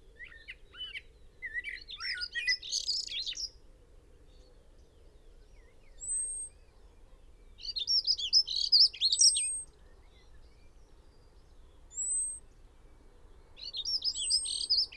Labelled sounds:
Common Blackbird (Turdus merula)